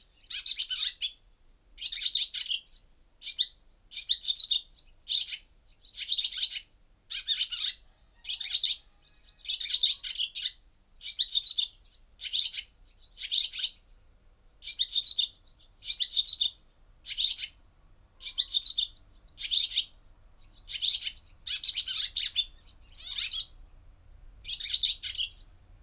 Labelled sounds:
Barn Swallow (Hirundo rustica)
- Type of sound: song
- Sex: male
- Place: Ryedale District (near Helperthorpe), North Yorkshire, England, United Kingdom
- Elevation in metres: 80
- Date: 2011-08-11 04:55